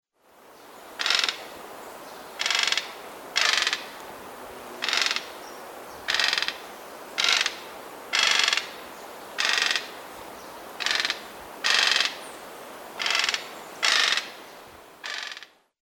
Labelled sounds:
Black-billed Mountain Toucan (Andigena nigrirostris)
- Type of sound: call
- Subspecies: spilorhynchus
- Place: Napo: upper Cordillera de los Huacamayos, Ecuador
- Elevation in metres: 2150